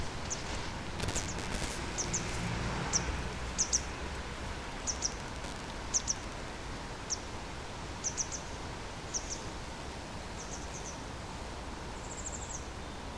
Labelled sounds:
Grey Wagtail (Motacilla cinerea)
- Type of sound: call, flight call
- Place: Great Britain (near Hemel Hempstead), Hertfordshire, England, United Kingdom
- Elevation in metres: 100
- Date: 2020-10-17 08:30
- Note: Recorded on a Tascam DR-05X